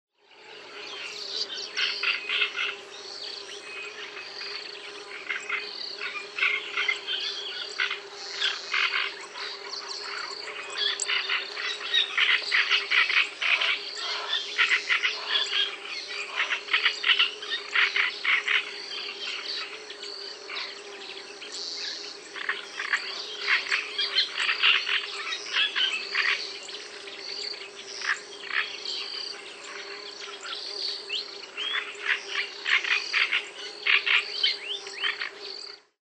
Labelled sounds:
Great Reed Warbler (Acrocephalus arundinaceus)